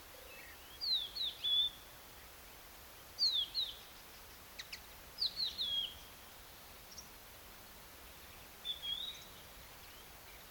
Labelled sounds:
Crested Lark (Galerida cristata)
- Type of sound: flight call
- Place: Córdoba (near Santa Cruz), Córdoba, Andalucía, Spain
- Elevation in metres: 280
- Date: 2022-07-06